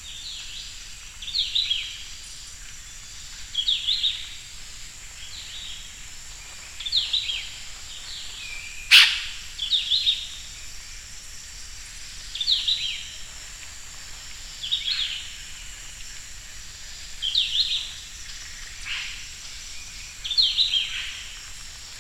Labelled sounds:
Dusky-capped Greenlet (Pachysylvia hypoxantha)
- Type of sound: song